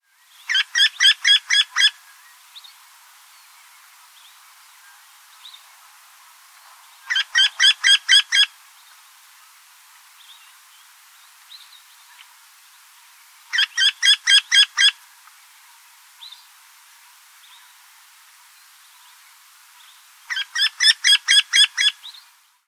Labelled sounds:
Red-throated Wryneck (Jynx ruficollis)
- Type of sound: call
- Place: San Souci, Alexandria, Eastern Cape, South Africa
- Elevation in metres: 240
- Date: 2017-07-15 08:20
- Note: One of two birds calling from a bush adjacent to pasture